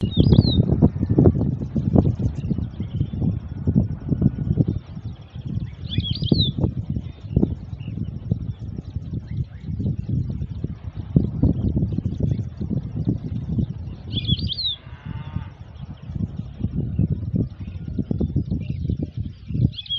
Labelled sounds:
Southern Grosbeak-Canary (Crithagra buchanani)
- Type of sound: song
- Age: adult
- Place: Mandegee farm, oloitoktok, Kenya
- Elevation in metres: 1500
- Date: 2020-11-08 10:08
- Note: bird on top of a bush near the road